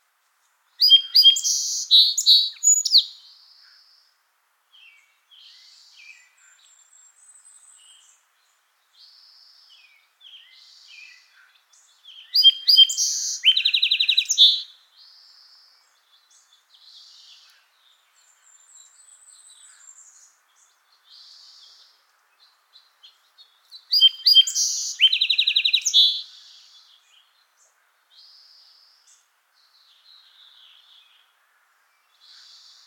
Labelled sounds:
Song Sparrow (Melospiza melodia)
- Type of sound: song